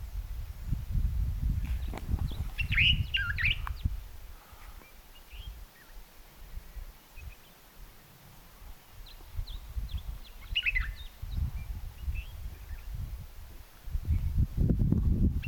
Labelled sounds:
African Red-eyed Bulbul (Pycnonotus nigricans)
- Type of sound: call